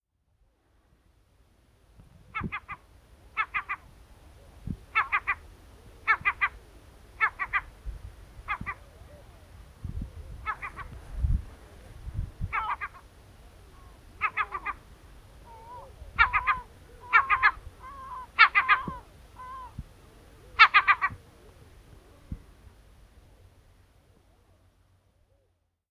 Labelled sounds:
European Herring Gull (Larus argentatus)
- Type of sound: call
- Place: Oosterend Terschelling, Terschelling, Friesland, Netherlands
- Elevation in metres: 0
- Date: 2018-05-19 14:12